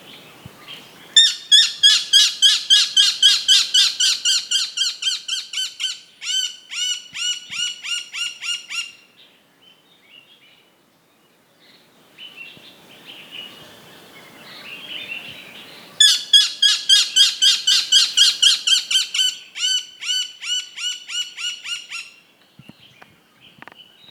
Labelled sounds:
Bay Woodpecker (Blythipicus pyrrhotis)
- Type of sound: song
- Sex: male
- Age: adult
- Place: Fuzhou, Fujian, China
- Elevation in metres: 240
- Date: 2021-12-11 09:00